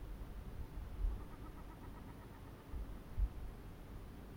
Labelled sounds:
Common Shelduck (Tadorna tadorna)
- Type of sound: nocturnal flight call
- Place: Tredrez, France
- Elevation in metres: 10
- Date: 2020-04-11 03:00